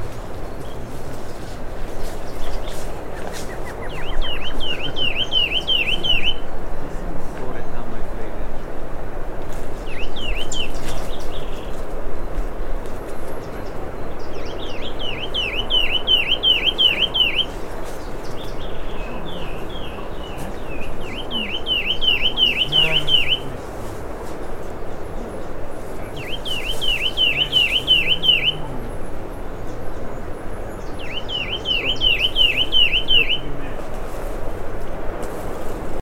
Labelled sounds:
Lemon-chested Greenlet (Hylophilus thoracicus)
- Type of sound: song